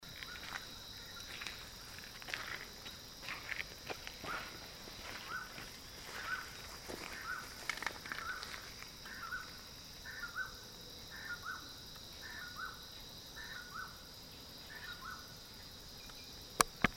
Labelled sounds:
Buffy-crowned Wood Partridge (Dendrortyx leucophrys)
- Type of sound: song
- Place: En los linderos de Montaña Malacate, Olancho, Honduras
- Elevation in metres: 750
- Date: 2015-09-13 07:30